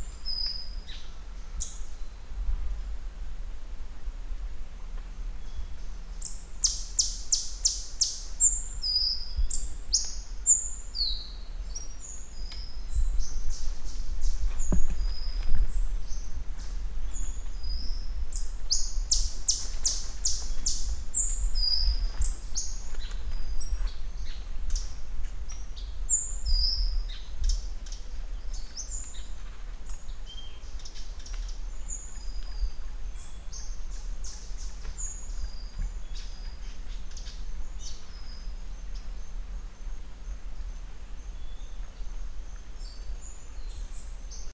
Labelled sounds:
Scaly-breasted Hummingbird (Phaeochroa cuvierii)
- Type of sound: song